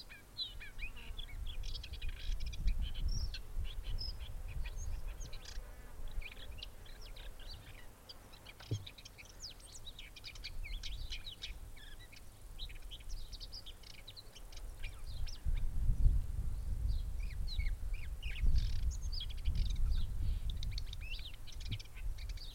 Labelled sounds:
Menetries's Warbler (Curruca mystacea)